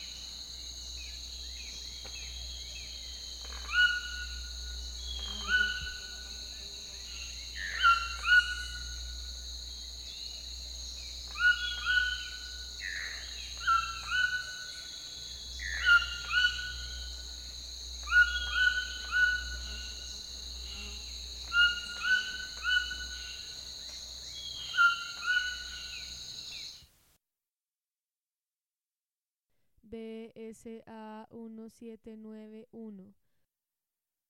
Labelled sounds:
White-throated Toucan (Ramphastos tucanus)